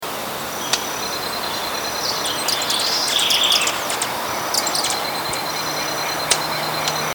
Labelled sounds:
Swallow-tailed Hummingbird (Eupetomena macroura)
- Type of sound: call, song
- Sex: male
- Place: Campo Mourao, Paraná., Brazil
- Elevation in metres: 600
- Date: 2013-07-13 11:30